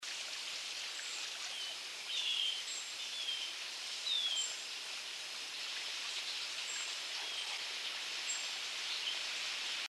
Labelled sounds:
Alagoas Antwren (Myrmotherula snowi)
- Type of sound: subsong
- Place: Estação Ecológica de Murici, Murici, Alagoas, Brazil
- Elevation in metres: 600
- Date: 2017-11-01 6:00
- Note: DCB 740-8